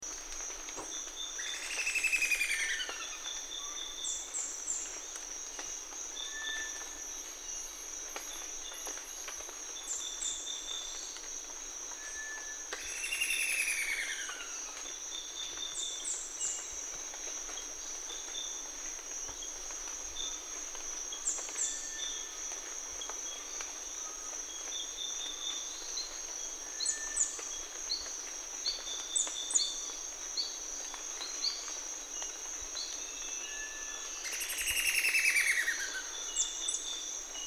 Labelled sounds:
Amazonian Barred Woodcreeper (Dendrocolaptes certhia)
- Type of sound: song
- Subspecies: juruanus
- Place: Parque Nacional da Serra do Divisor, State of Acre, Brazil
- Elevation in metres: 170
- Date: 2019-05-14 07:00